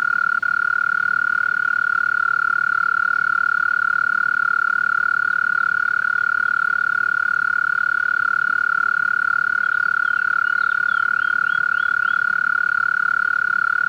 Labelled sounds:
European mole cricket (Gryllotalpa gryllotalpa)
- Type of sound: song